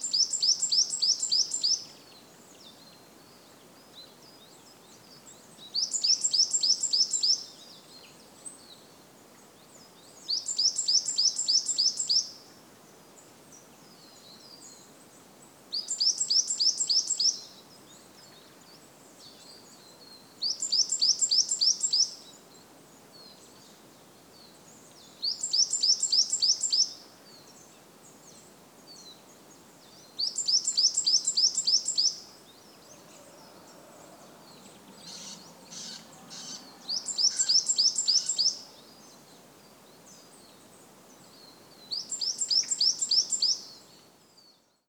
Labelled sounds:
Coal Tit (Periparus ater)
- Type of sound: song